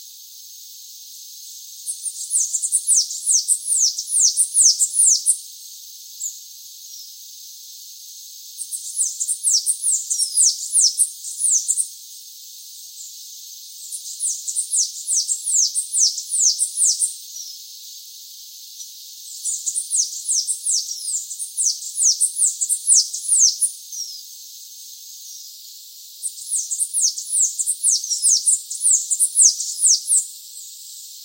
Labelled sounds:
Bananaquit (Coereba flaveola)
- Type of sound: song